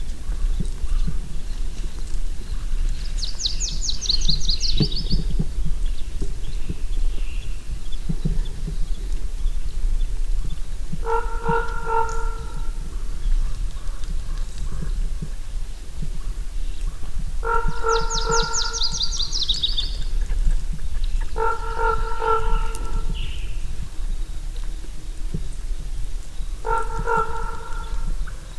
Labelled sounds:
Virginia's Warbler (Leiothlypis virginiae)
- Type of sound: song
- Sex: male
- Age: adult
- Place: Southwest fork of Deadman's Canyon, Ruby Mountains, Elko County, Nevada, United States
- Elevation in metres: 2010
- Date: 2022-06-14 06:00
- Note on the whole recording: Bird singing in a xeric woodland of Pinyon Pine, Utah Juniper, and Mountain Mahogany with a shrub understory